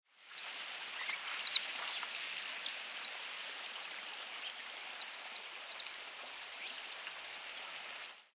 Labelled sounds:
Horned Lark (Eremophila alpestris)
- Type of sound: call
- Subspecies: atlas
- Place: Oukaimeden, Morocco
- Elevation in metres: 2600
- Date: 2014-03-13 17:00